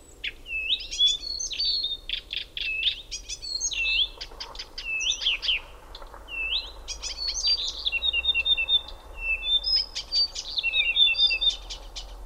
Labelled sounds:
Blyth's Reed Warbler (Acrocephalus dumetorum)